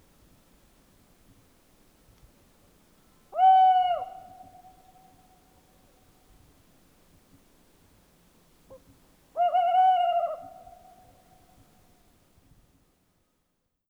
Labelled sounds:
Tawny Owl (Strix aluco)
- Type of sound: song